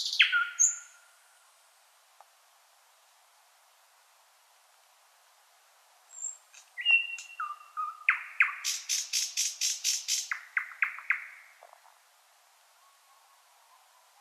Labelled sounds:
Thrush Nightingale (Luscinia luscinia)
- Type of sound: song